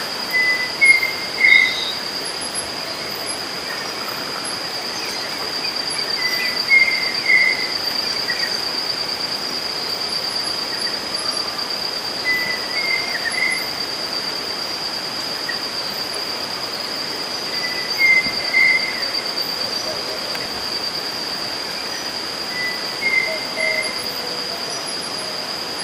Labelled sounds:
Pheasant Cuckoo (Dromococcyx phasianellus)
- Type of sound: song
- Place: Araguaína, State of Tocantins Campus UFT, Brazil
- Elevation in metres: 260
- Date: 2019-07-18 6:06